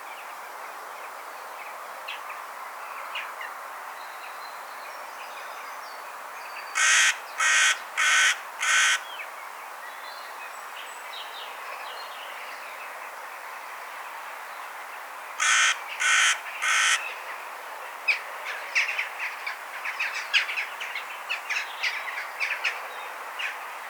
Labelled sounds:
Carrion Crow (Corvus corone)
- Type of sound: call